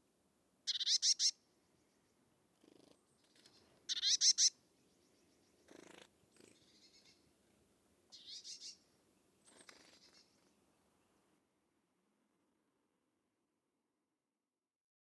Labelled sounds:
Eurasian Blue Tit (Cyanistes caeruleus)
- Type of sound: song